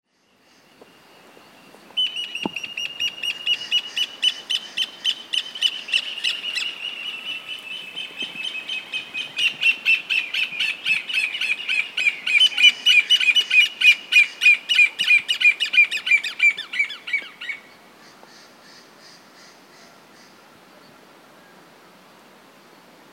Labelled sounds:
Pacific Hornero (Furnarius cinnamomeus)
- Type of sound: duet, song
- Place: Hoya de Loja, Quebrada El Salado, Ecuador
- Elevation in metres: 2000
- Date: 2016-07-12 06:30